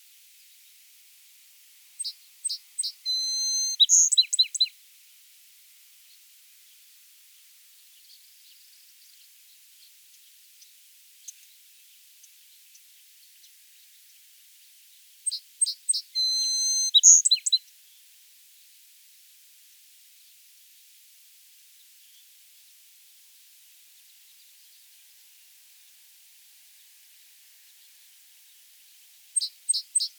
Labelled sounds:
Song Sparrow (Melospiza melodia)
- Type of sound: song